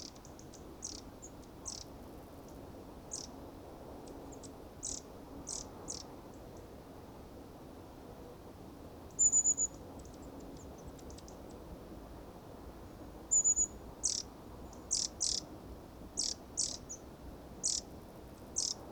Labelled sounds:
Long-tailed Tit (Aegithalos caudatus)
- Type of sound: call